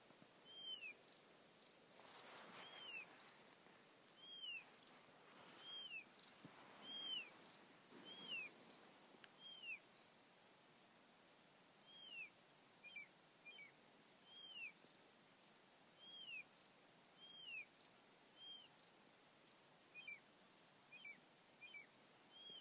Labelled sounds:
Blyth's Reed Warbler (Acrocephalus dumetorum)
- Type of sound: song
- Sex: male
- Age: adult
- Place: Hössna mader, Ulricehamn, Sweden
- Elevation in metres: 260
- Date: 2021-06-06 00:30